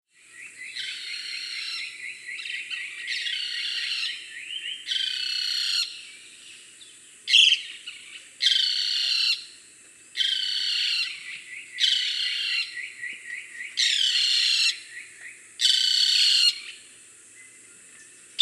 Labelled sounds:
Boat-billed Flycatcher (Megarynchus pitangua)
- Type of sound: call
- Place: La Selva biological station, Heredia, Costa Rica
- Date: 2010-03-13 17:00
- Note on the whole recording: (Background: Cocoa Woodcreeper, Bright-rumped Attila)